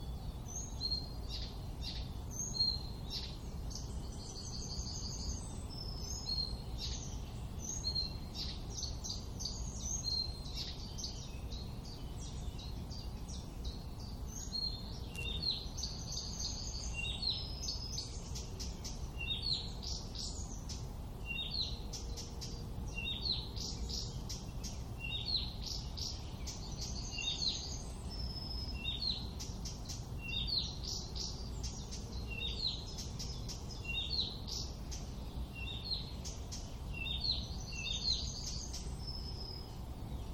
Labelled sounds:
Blyth's Reed Warbler (Acrocephalus dumetorum)
- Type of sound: imitation, song
- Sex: male
- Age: adult
- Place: Region Hannover (near Langenhagen), Niedersachsen, Germany
- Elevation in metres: 50
- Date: 2021-06-24 05:29
- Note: Tascam DR-05X – recording not modified. Recorded in ground herbal layer. Bird was mainly singing from the top of a mugwort (Artemisia vulgaris – „Beifuß“ in German) plant. Multiple imitations